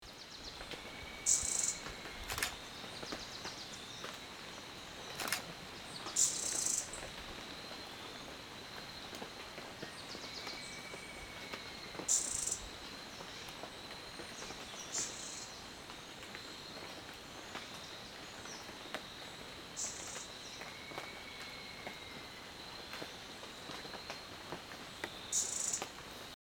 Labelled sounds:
Cinnamon Flycatcher (Pyrrhomyias cinnamomeus)
- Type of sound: call
- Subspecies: spadix
- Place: Cerro Peru, Caripe - Monagas, Venezuela
- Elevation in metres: 1300
- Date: 2014-08-13 07:30
- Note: bird calling from a branch in secondary forest on the Cerro Peru trail - another response